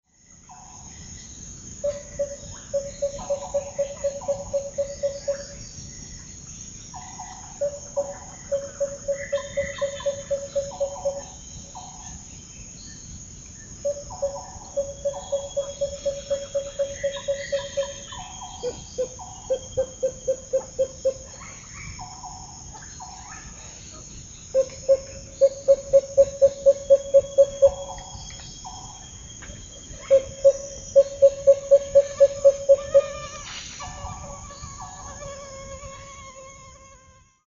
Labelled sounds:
Red-crowned Barbet (Psilopogon rafflesii)
- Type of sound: Song